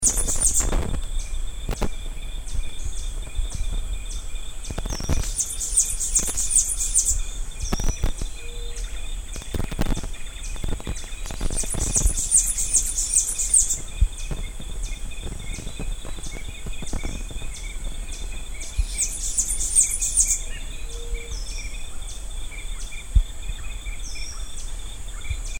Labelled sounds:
Bananaquit (Coereba flaveola)
- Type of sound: song
- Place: Coloso, Sucre, Montes de Maria, Colombia
- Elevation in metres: 300
- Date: 2011-08-08 08:00